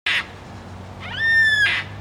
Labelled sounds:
Yellow-tailed Black Cockatoo (Zanda funerea)
- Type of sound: call, song
- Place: Farrer Ridge Nature Reserve, Farrar, Australian Capital Territory, Australia
- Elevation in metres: 700
- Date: 2015-04-22 16:23